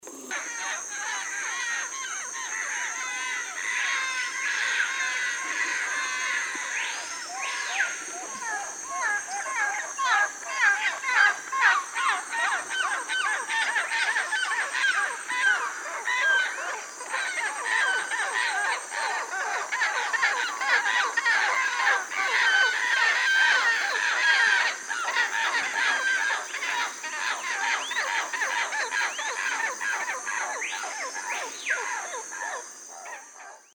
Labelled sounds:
Red-throated Caracara (Ibycter americanus)
- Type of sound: Chorus
- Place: Cristalino Jungle Lodge, MT, Brazil
- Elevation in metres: 250
- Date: 2003-04-06 17:11
- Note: Terra firme forest. Several birds